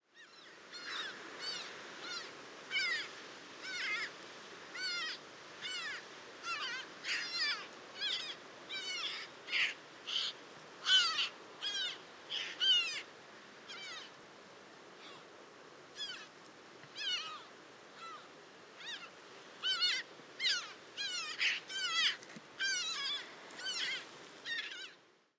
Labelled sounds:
Red-billed Chough (Pyrrhocorax pyrrhocorax)
- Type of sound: begging call, call
- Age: adult
- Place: Baix Camp (near Pratdip), Tarragona, Catalunya, Spain
- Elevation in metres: 750
- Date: 2021-04-17 11:00
- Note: Some calls given to each other by two birds landed on a rock. Probably a couple